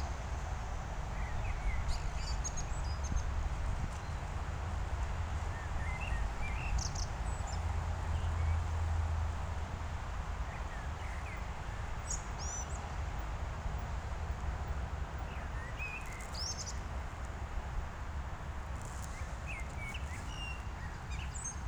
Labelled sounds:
Common Blackbird (Turdus merula)
- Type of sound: song